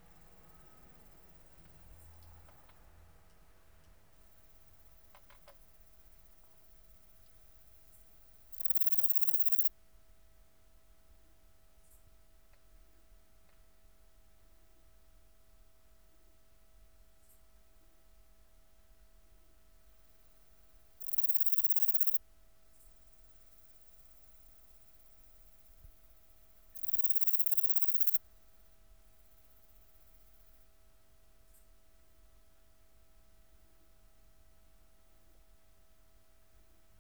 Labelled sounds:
Pyrenean Bush-cricket (Antaxius hispanicus)